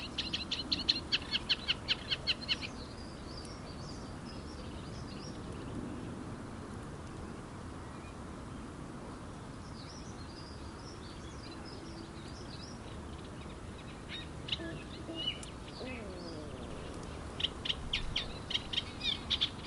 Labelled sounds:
Eurasian Reed Warbler (Acrocephalus scirpaceus)
- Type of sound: song